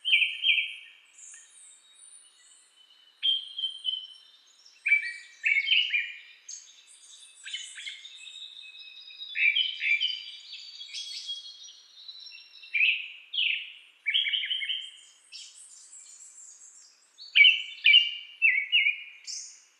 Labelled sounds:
Black Thrush (Turdus infuscatus)
- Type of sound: song